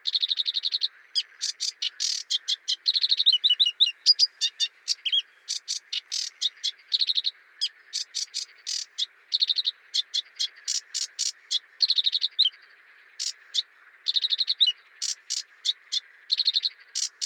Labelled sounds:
Sedge Warbler (Acrocephalus schoenobaenus)
- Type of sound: song